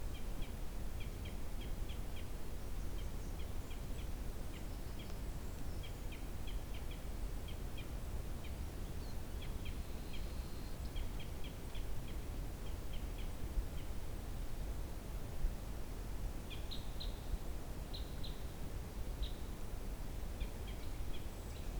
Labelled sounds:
Red Crossbill (Loxia curvirostra)
- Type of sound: call, flight call
- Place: Naturpark Stromberg-Heuchelberg, Baden-Württemberg, Germany
- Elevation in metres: 280
- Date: 2016-02-28
- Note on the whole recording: Cut 4 of 4. Type D